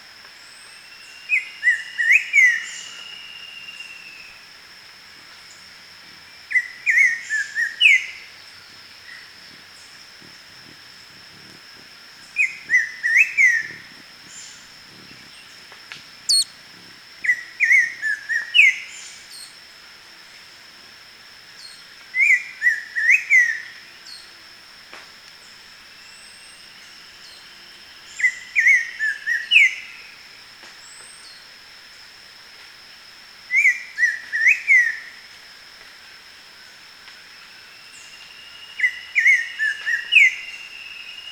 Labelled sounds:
Black-throated Grosbeak (Saltator fuliginosus)
- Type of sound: song